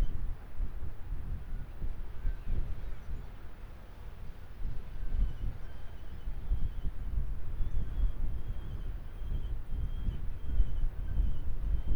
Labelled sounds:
Eleonora's Falcon (Falco eleonorae)
- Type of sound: call